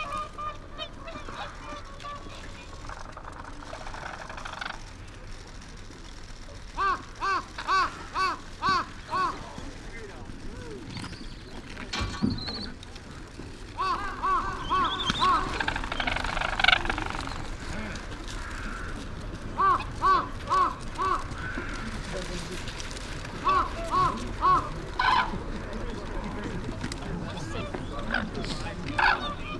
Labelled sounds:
Red-crowned Crane (Grus japonensis)